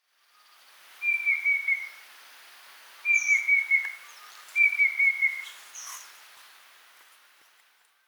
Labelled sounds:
Banded Bay Cuckoo (Cacomantis sonneratii)
- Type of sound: song
- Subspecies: sonneratii
- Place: Pha Ngern valley and viewpoint, Vang Vieng, Vientiane Province, Laos
- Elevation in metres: 500
- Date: 2020-12-23 07:30